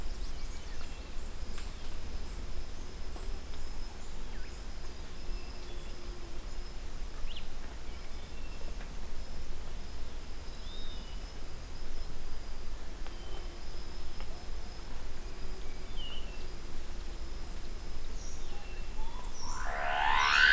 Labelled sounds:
Wattled Guan (Aburria aburri)
- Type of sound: song
- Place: Distrito Metropolitano de Quito, Pichincha, Parroquia Nanegalito, Nueva Granada, Hacienda Los Yumbos, Ecuador
- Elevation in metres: 1600
- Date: 2023-05-13 07:42